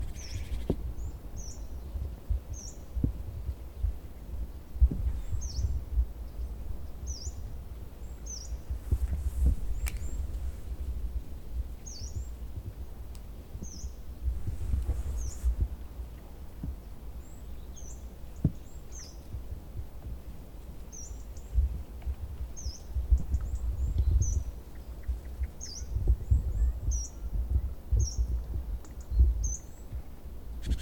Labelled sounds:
Yellow-browed Warbler (Phylloscopus inornatus)
- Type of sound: call
- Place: Herdlevær, Øygarden, Hordaland, Norway
- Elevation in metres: 10
- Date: 2020-10-01 10:00